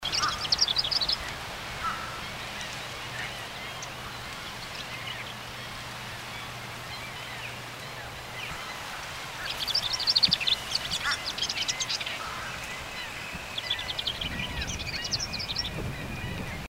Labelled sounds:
House Wren (Troglodytes aedon)
- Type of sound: song
- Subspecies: aedon
- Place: Honeymoon Island State Park, Dunedin, Pinellas, Florida, United States
- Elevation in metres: 0
- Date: 2013-04-14 10:00
- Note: In grass habitat on sandy soil near mangroves